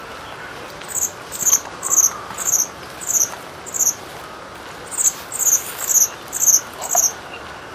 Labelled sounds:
Glittering-throated Emerald (Chionomesa fimbriata)
- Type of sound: song
- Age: adult
- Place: Setor Samambaia, mata seca, perto da UFG-Agronomia, Goiânia-Goiás, Brazil
- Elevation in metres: 750
- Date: 2021-05-05 6:13